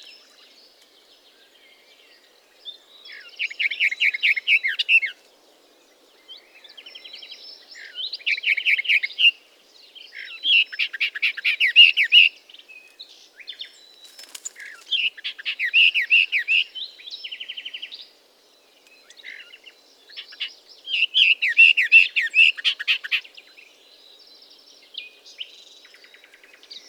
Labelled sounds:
Western Orphean Warbler (Curruca hortensis)
- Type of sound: song